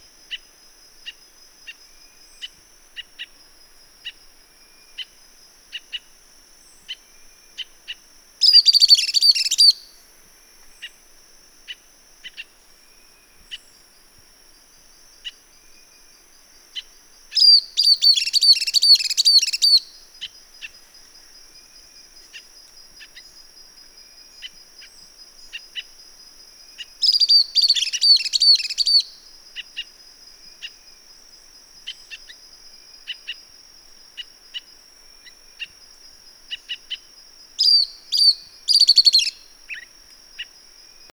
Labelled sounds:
Lemon-browed Flycatcher (Conopias cinchoneti)
- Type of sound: call